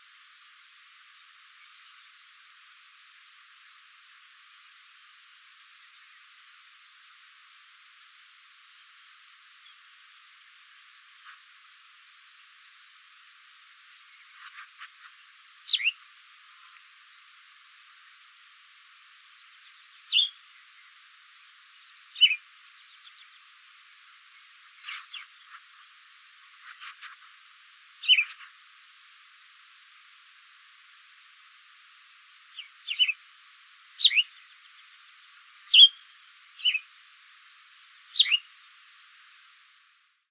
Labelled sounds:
Grey Vireo (Vireo vicinior)
- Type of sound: song